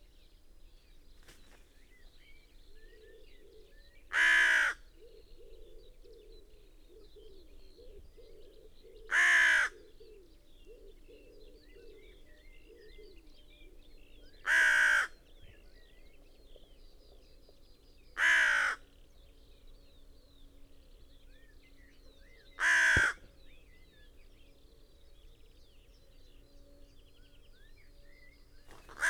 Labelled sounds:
Carrion Crow (Corvus corone)